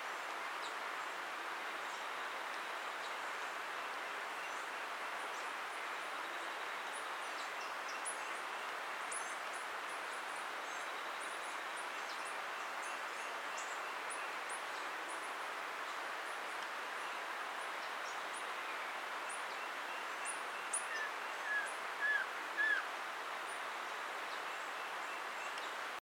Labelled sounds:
Masked Trogon (Trogon personatus)
- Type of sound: song